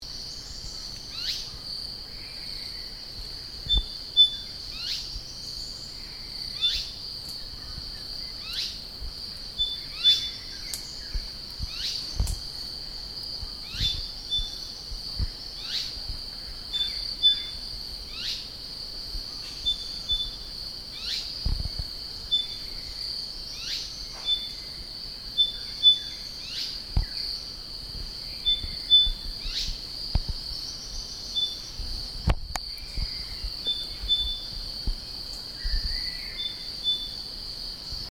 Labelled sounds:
White-tailed Warbler (Poliolais lopezi)
- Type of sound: call, song
- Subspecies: alexanderi
- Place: Woteva Forest, Cameroon
- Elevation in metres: 1300
- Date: 2018-02-16 08:00
- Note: Song (double whistle) coming from a male and harsh calls presumably coming from a nearby female I later saw. Both birds were in thick vegetation in a treefall gap